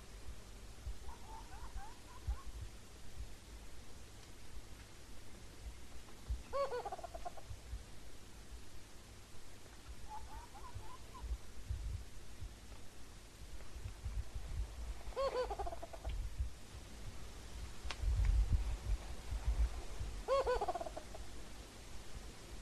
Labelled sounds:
Jocotoco Antpitta (Grallaria ridgelyi)